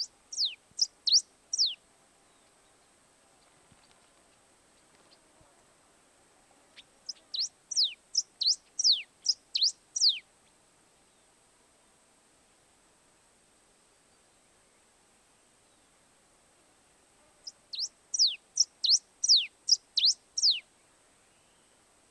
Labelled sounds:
Black-and-rufous Warbling Finch (Poospiza nigrorufa)
- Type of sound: song